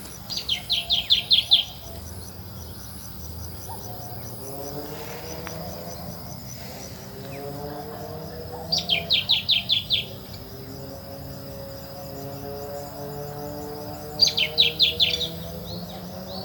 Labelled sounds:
Lemon-bellied Flyrobin (Microeca flavigaster)
- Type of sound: song
- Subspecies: flavigaster
- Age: adult
- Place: Charles Darwin University, Darwin Municipality, Northern Territory, Australia
- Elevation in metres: 10
- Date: 2021-04-19 18:30